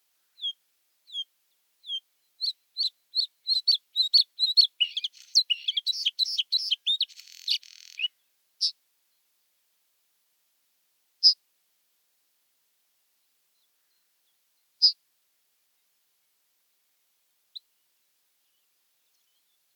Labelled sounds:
Bluethroat (Luscinia svecica)
- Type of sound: song